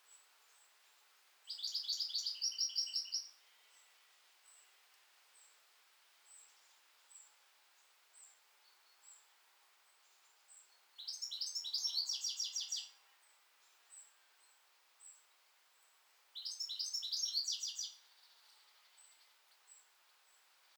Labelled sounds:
European Goldfinch (Carduelis carduelis)
- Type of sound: song